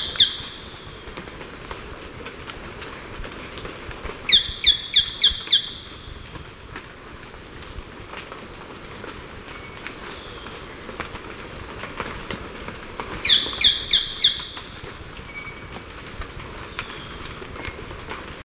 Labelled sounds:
Western Woodhaunter (Automolus virgatus)
- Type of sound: song